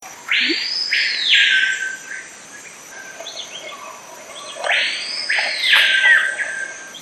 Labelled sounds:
Screaming Piha (Lipaugus vociferans)
- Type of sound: song
- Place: Presidente Figueiredo, Amazonas, Brazil
- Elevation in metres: 70
- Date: 2019-08-02 10:52